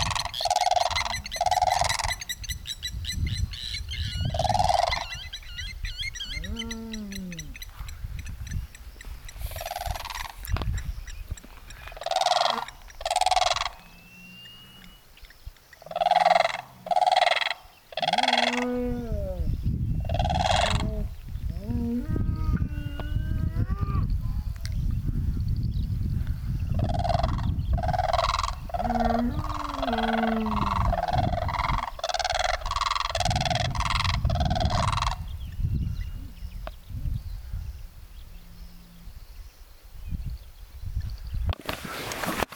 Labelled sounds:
Blue Crane (Grus paradisea)
- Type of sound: call